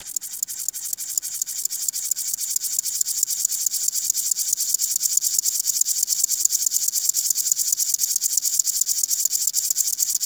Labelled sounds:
Chorthippus apricarius
- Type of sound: calling song
- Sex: male
- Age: adult
- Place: Wijlre, Wrakelberg, Netherlands
- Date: 1992-08-22
- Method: studio recording
- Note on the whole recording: vervormd, op 0.00+1.29